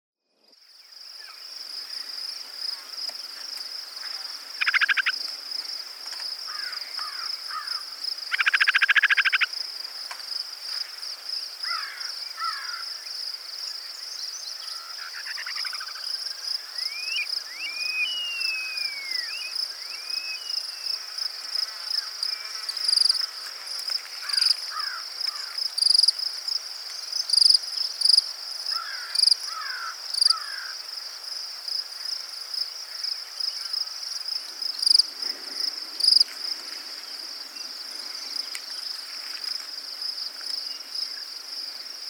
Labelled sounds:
Upland Sandpiper (Bartramia longicauda)
- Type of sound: call, flight call, song
- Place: Garfield Township (near Fife Lake), Kalkaska County, Michigan, United States
- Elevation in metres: 380
- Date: 2017-06-04 20:00
- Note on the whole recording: Natural vocalizations from a breeding colony of 12 individuals in short-grass fields with some scattered shrubs and a few trees. Rattle and warble-trill calls given in flight with shallow wingbeats, songs given while perched either on ground or on tree crowns or other elevated perches, while raising wings. Clear sky, low sun